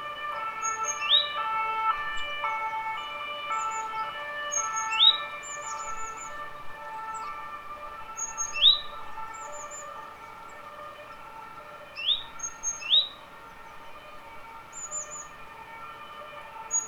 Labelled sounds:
Common Chiffchaff (Phylloscopus collybita)
- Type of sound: call